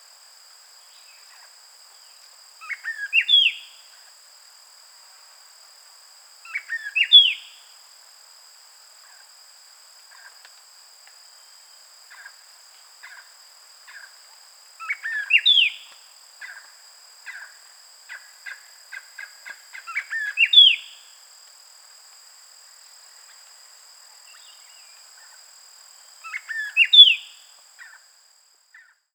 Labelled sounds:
Bar-winged Wood Wren (Henicorhina leucoptera)
- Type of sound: song